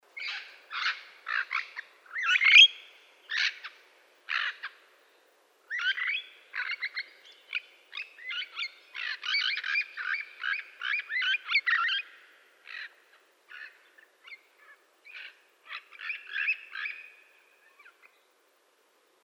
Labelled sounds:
Lilac-crowned Amazon (Amazona finschi)
- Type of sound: call
- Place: Rancho Santa Barbara, Sonora, Mexico
- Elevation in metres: 1300
- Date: 2016-03-23 06:45